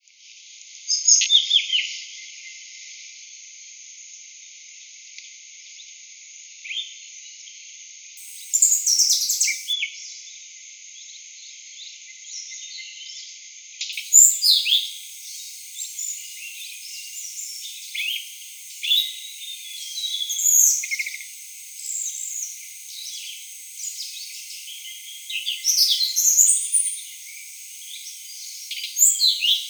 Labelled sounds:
Blue-throated Blue Flycatcher (Cyornis rubeculoides)
- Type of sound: call
- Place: Vellarimala, Wayanad, Kerala, India
- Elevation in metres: 1000
- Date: 2021-11-20 18:30